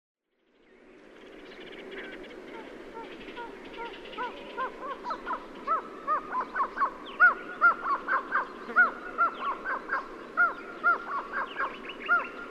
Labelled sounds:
Arabian Partridge (Alectoris melanocephala)
- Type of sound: call, song
- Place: Ayn Hamran, Dhofar Governorate, Oman
- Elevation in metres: 110
- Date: 2023-01-27 10:00